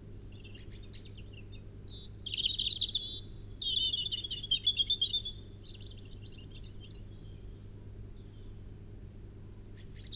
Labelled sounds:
European Robin (Erithacus rubecula)
- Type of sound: song